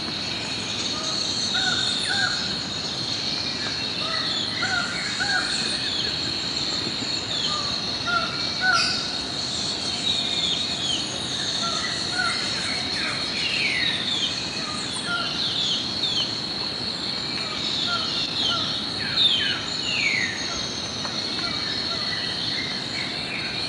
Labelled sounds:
Lined Forest Falcon (Micrastur gilvicollis)
- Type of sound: song